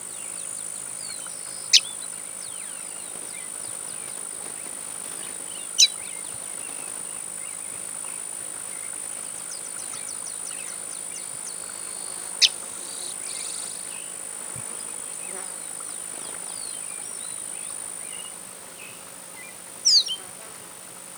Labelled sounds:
Black-bellied Seedeater (Sporophila melanogaster)
- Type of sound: call
- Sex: male
- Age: adult
- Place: Ponte de madeira Bianco 5º (MB), São José dos Ausentes, Rio Grande do Sul, Brazil
- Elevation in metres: 1100
- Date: 2023-12-16 14:00